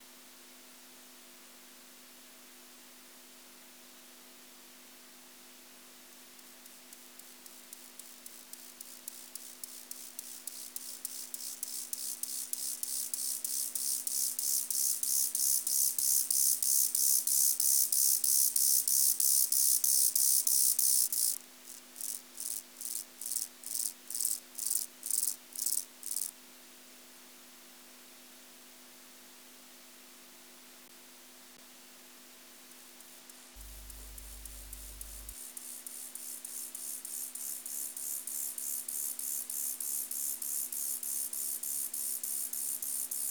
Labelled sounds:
Chorthippus mollis
- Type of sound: calling song
- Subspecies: ignifer
- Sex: male
- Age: adult
- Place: Valais, Simplon Gabi, Alte Kaserne, Switzerland
- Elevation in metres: 1200
- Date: 1991-07-23
- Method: studio recording